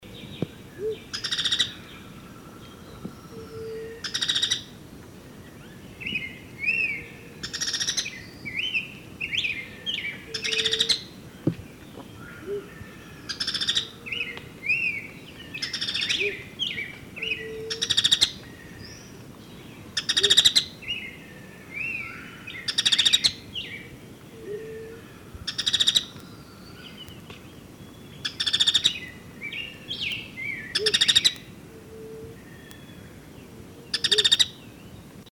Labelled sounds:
Blackish-headed Spinetail (Synallaxis tithys)
- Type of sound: song
- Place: Loja: Tambo Negro 10 km E Macará, Ecuador
- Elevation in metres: 650
- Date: 1991-03-09 07:30